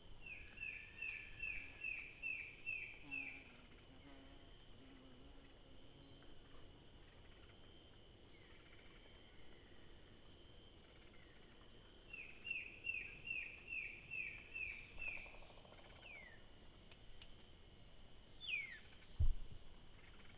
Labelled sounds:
Black-headed Antbird (Percnostola rufifrons)
- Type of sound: song